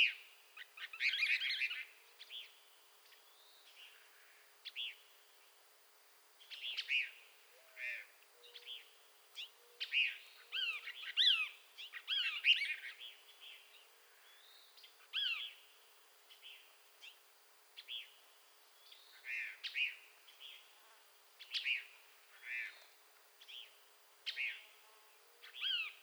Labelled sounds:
Cassin's Kingbird (Tyrannus vociferans)